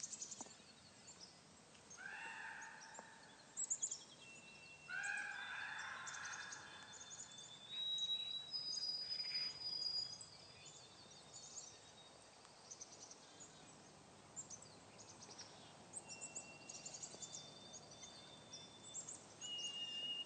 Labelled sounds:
White-throated Sparrow (Zonotrichia albicollis)